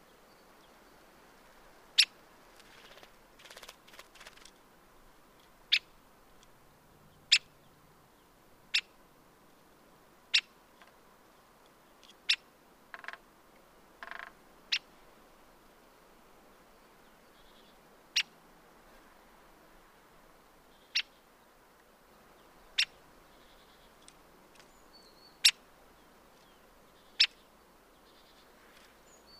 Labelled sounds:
White-winged Woodpecker (Dendrocopos leucopterus)
- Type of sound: call